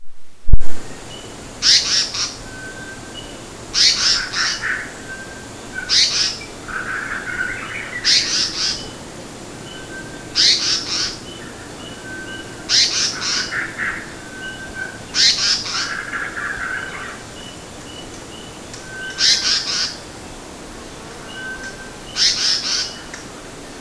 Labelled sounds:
Blue-mantled Crested Flycatcher (Trochocercus cyanomelas)
- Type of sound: call
- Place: Massingini NaturalForestReserve_Magharibi, Mjini Magharibi Region_Zanzibar, Tanzania
- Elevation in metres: 110
- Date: 2021-01-26 08:57